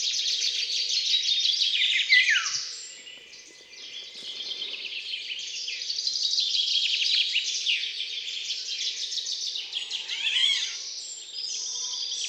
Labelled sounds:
Eurasian Golden Oriole (Oriolus oriolus)
- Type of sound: call, song
- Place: Les Bréviaires, Yvelines, Île-de-France, France
- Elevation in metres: 170
- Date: 2020-05-24 06:00